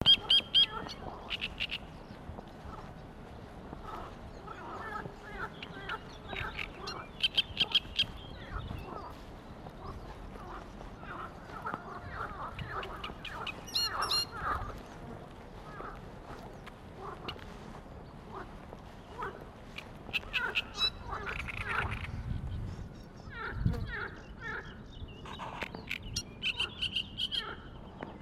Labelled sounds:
Great Reed Warbler (Acrocephalus arundinaceus)
- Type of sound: song
- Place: Drohovyzh, Mykolaivs'kyi district, L'vivs'ka oblast, Ukraine
- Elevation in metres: 260
- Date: 2021-05-23 10:30